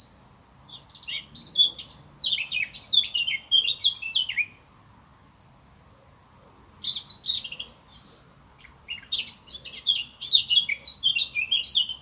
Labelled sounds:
Eurasian Blackcap (Sylvia atricapilla)
- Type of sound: song
- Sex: male
- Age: adult
- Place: Arrondissement Antwerpen (near Antwerpen), Antwerpen, Vlaams Gewest, Belgium
- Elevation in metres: 10
- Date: 2019-06-28